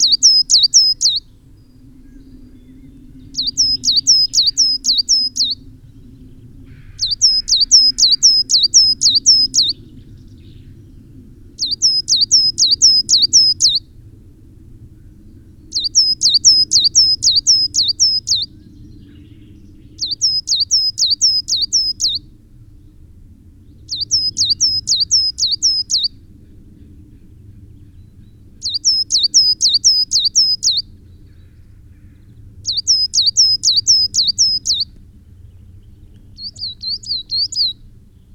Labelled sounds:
Coal Tit (Periparus ater)
- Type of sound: song